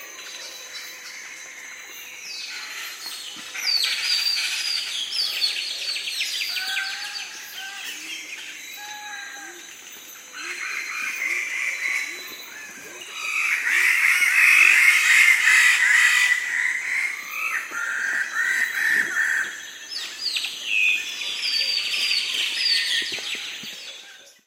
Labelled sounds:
Standardwing (Semioptera wallacii)